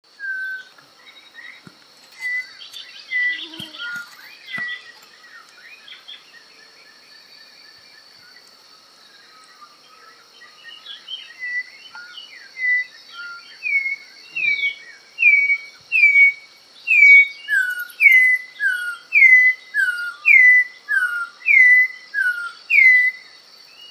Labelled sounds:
Orange-backed Troupial (Icterus croconotus)
- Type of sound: song
- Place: Aruanã - GO (near Aruanã), Aruanã, Goiás, Brazil
- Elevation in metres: 260
- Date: 2018-08-26 6:22